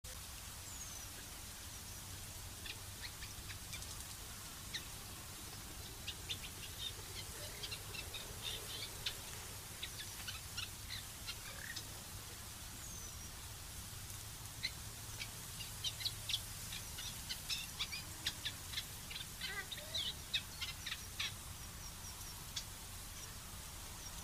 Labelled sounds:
African Reed Warbler (Acrocephalus baeticatus)
- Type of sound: call, subsong
- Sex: male
- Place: brazo del este, sevilla, andalucía, Spain
- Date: 2016-01-08
- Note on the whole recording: Parte 2 de 2. Interesante cita de carricero común en invierno, creo haber detectado al menos dos individuos. Grabación obtenida por audiotrampeo en un gran campo de eneas. Este paraje consiste en una serie de campos de arroz, zonas valdías, almajares, canales de irrigación con su vegetación riparia y algunas pequeñas charcas. Últimamente el eneal y carrizal están siendo sustituídos por tarays debido a la recurrente desecación del lugar y al sobrepastoreo